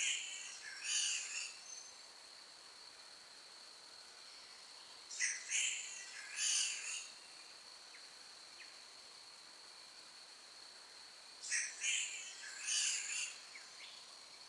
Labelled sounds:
Spotted Catbird (Ailuroedus maculosus)
- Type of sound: song